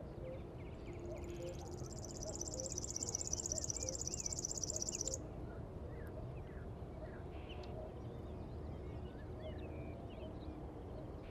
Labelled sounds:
River Warbler (Locustella fluviatilis)
- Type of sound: song
- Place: Ustya, Mykolaivs'kyi district, L'vivs'ka oblast, Ukraine
- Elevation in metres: 260
- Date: 2023-06-08 20:00